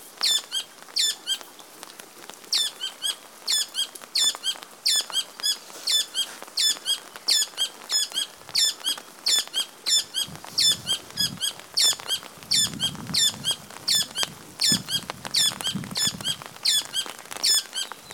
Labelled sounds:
South Island Saddleback (Philesturnus carunculatus)
- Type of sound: song